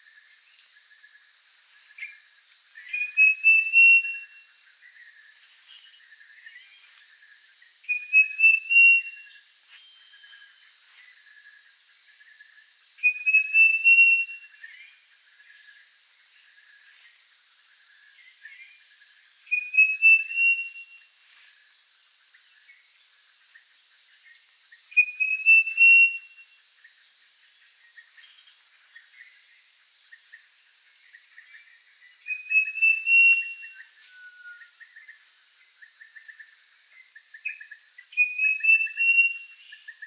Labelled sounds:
Scaly-breasted Illadopsis (Illadopsis albipectus)
- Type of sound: song